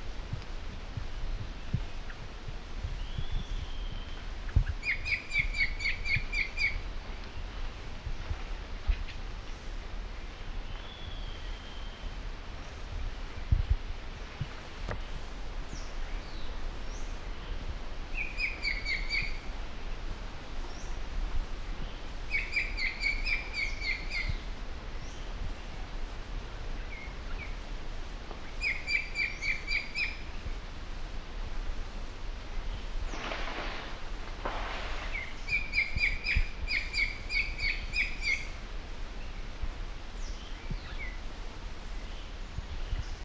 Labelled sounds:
Red-crowned Ant Tanager (Habia rubica)